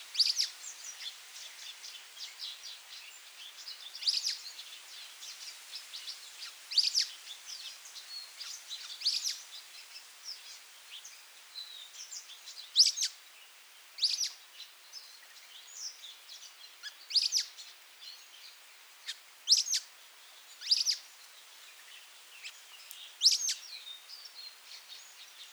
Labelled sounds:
Sulphur-bellied Flycatcher (Myiodynastes luteiventris)